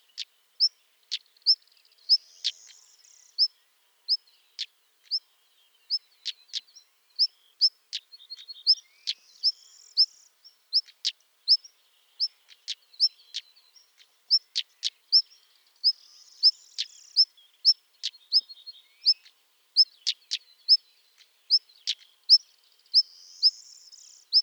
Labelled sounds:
European Stonechat (Saxicola rubicola)